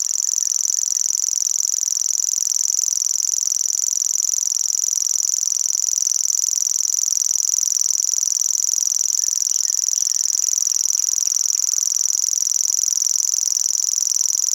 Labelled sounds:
Common Grasshopper Warbler (Locustella naevia)
- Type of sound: song